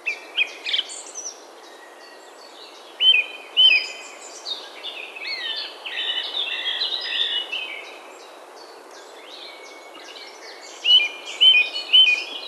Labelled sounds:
Song Thrush (Turdus philomelos)
- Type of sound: song